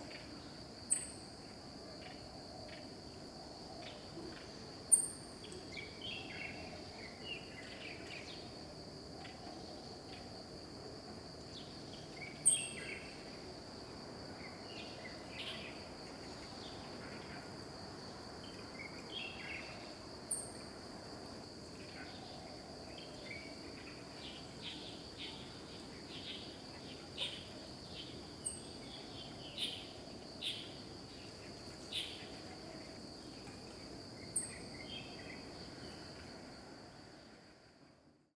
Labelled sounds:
Siberian Thrush (Geokichla sibirica)
- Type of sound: call